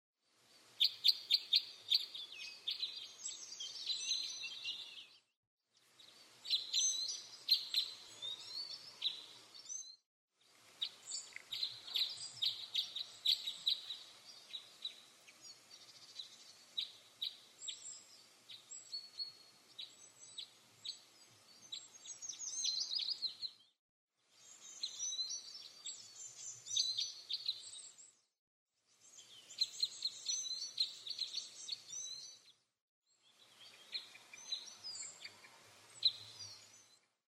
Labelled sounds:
Red Crossbill (Loxia curvirostra)
- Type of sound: flight call
- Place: Vänge-Östfora, Uppland, Sweden
- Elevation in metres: 50
- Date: 2011-07-02 06:45
- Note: Type C (e.g. 0.8-2s) and Type X (e.g. 6.5-7.8s)